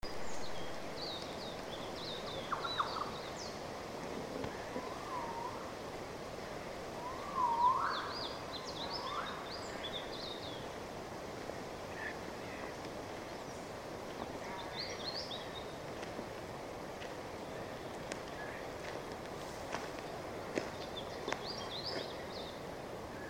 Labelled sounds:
Silvereye (Zosterops lateralis)
- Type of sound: song
- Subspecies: vegetus
- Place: Iron Range National Park, QLD, Australia
- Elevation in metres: 90
- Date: 2018-10-02 09:30